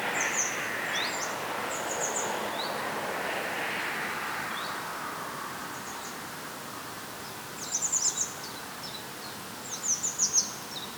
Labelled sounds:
Grey Wagtail (Motacilla cinerea)
- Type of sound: call, song
- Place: Conceição de Tavira, Tavira, Faro, Portugal
- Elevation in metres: 70
- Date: 2019-02-17 09:14